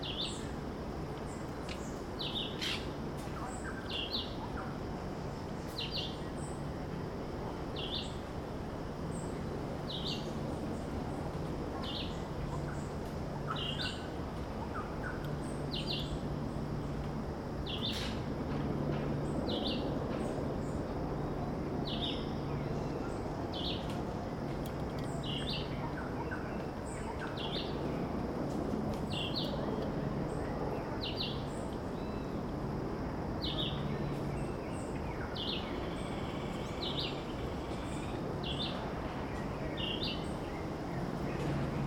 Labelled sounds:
Chivi Vireo (Vireo chivi)
- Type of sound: song